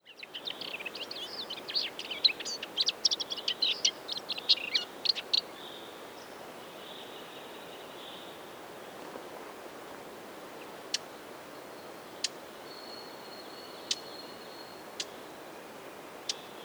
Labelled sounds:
Lesser Whitethroat (Curruca curruca)
- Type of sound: call, song, subsong
- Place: Kaleste, Hiiumaa vald, Hiiu County, Estonia
- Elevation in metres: 30
- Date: 2022-05-14 10:00
- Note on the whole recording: First subsong, then followed by burst of song and chak-calls and subsong again. HPF